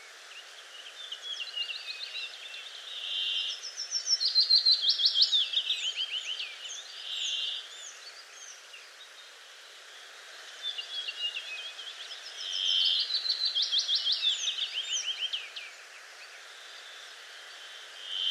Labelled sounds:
Willow Warbler (Phylloscopus trochilus)
- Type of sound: song